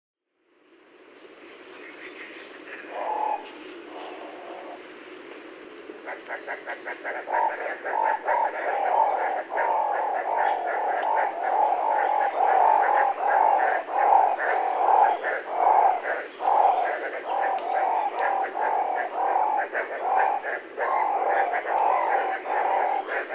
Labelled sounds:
Guinea Turaco (Tauraco persa)
- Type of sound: call, song
- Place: Abuko Nature Reserve, Gambia
- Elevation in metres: 10
- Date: 2018-06-19 10:45
- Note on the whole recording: Call and chorus